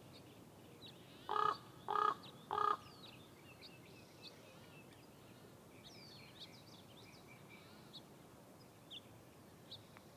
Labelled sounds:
Northern Raven (Corvus corax)
- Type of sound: call